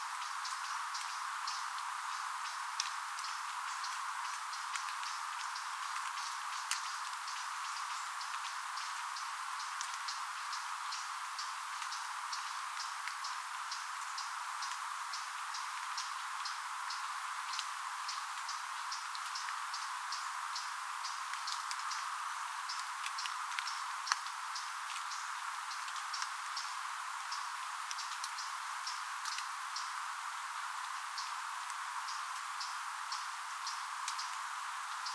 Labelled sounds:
Eurasian Blackcap (Sylvia atricapilla)
- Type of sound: alarm call